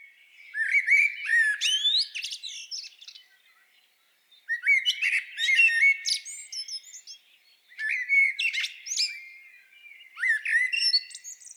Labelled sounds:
Common Blackbird (Turdus merula)
- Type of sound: dawn song